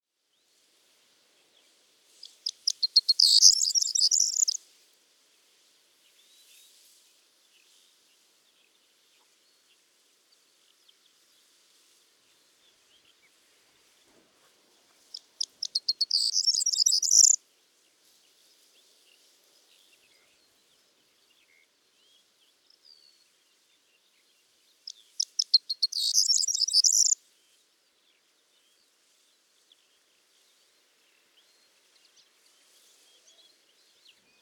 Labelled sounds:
Corn Bunting (Emberiza calandra)
- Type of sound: song
- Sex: male
- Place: Ribe, Esbjerg Municipality, Region of Southern Denmark, Denmark
- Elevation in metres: 0
- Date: 2022-05-21 19:00